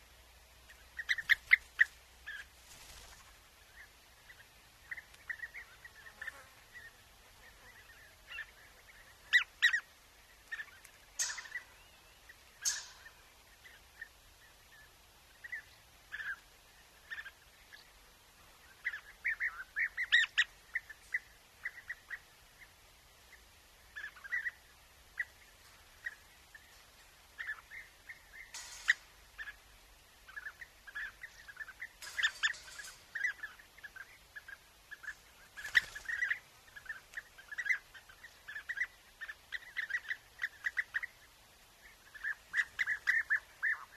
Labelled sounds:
European Bee-eater (Merops apiaster)